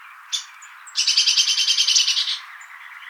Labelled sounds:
Ladder-backed Woodpecker (Dryobates scalaris)
- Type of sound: call
- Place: Hereford, Cochise County, Arizona, United States
- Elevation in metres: 1500
- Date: 2020-01-22 07:00
- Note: Call note followed by whinny